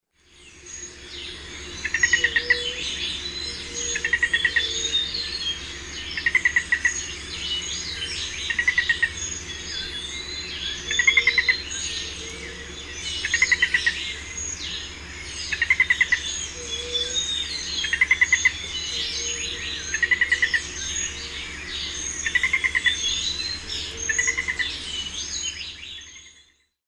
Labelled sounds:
Henna-hooded Foliage-gleaner (Clibanornis erythrocephalus)
- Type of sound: song
- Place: Loja: Jorupe Reserve, 4 km E of Macará, Ecuador
- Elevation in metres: 500